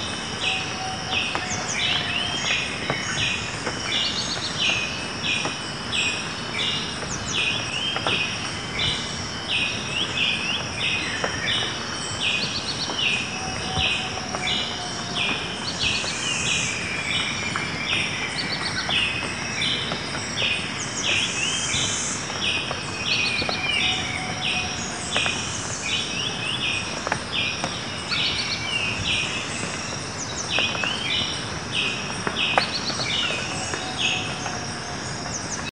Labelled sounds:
White-lined Tanager (Tachyphonus rufus)
- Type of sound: dawn song